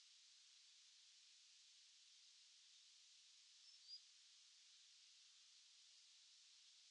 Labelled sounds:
Common Sandpiper (Actitis hypoleucos)
- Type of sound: nocturnal flight call
- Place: Tombeek Kerkstraat (near Overijse), Vlaams-Brabant, Vlaanderen, Belgium
- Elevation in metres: 50
- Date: 2020-05-01 02:00